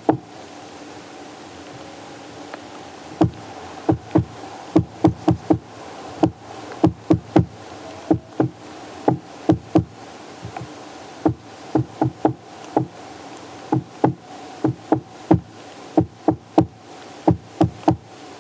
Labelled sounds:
Black Woodpecker (Dryocopus martius)
- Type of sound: drumming